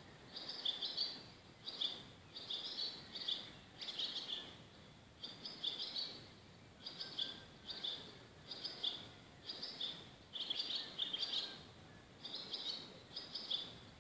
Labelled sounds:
Barn Swallow (Hirundo rustica)
- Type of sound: call